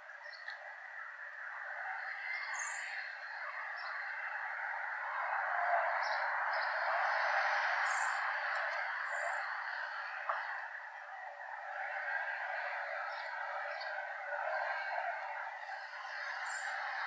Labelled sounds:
Common Blackbird (Turdus merula)